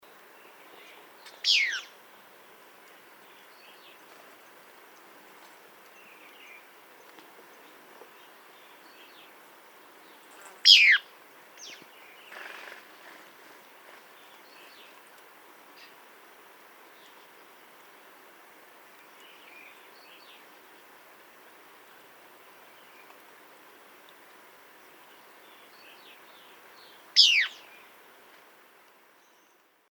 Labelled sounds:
Plain-crested Elaenia (Elaenia cristata)
- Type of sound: Call
- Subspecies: cristata
- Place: Chapada Diamantina. Lençóis/Capão trail, Brazil
- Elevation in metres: 650
- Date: 2004-03-30 06:29
- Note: Campo rupestre. This is Call B in our DVD-ROM 'Birds of Brazil'